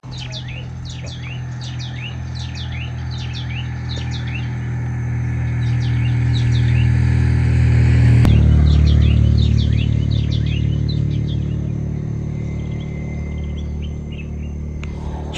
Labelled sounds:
Chubb's Cisticola (Cisticola chubbi)
- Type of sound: song
- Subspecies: chubbi
- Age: adult
- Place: Rubanda (near Luhizha), Wilaya ya Kabale, Mkoa wa Magharibi, Uganda
- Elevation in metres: 2400
- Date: 2022-07-17 16:30